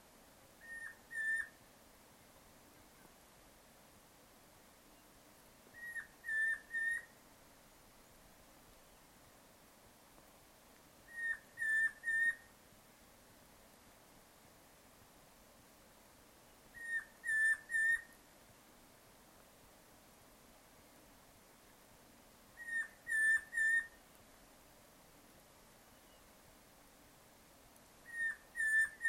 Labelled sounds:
Rufous-faced Antpitta (Grallaria erythrotis)
- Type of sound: song